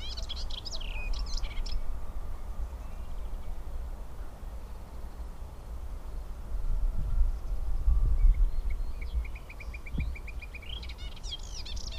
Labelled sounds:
Melodious Warbler (Hippolais polyglotta)